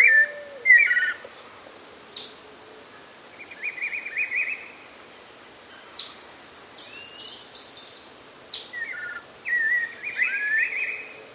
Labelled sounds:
White-necked Thrush (Turdus albicollis)